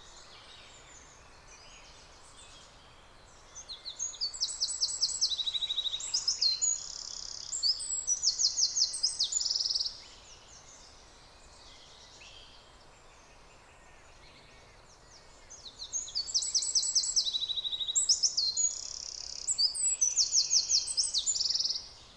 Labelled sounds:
Eurasian Wren (Troglodytes troglodytes)
- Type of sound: song